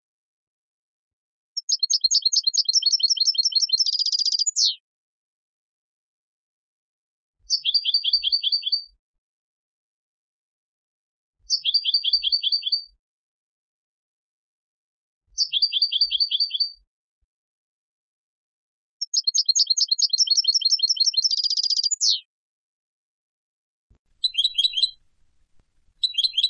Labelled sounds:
European Goldfinch (Carduelis carduelis)
- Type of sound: song